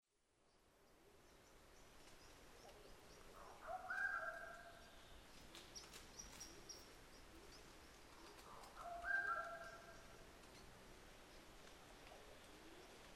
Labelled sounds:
Black Butcherbird (Melloria quoyi)
- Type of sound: song
- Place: Daintree National Park, Queensland, Australia
- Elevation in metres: 80
- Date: 2015-08-16 11:00